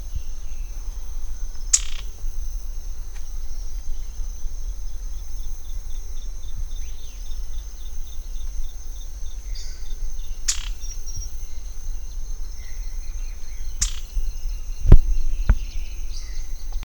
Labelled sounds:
Bahia Spinetail (Synallaxis cinerea)
- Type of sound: call
- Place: Macarani, Bahia, Brazil
- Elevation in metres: 320
- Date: 2016-09-29 17:00